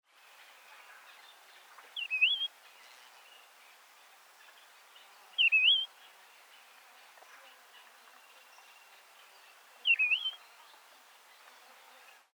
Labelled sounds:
Yellow-throated Longclaw (Macronyx croceus)
- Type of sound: song
- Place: East part of Queen Elizabeth National Park, Uganda
- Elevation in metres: 950
- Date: 2015-03-03 08:28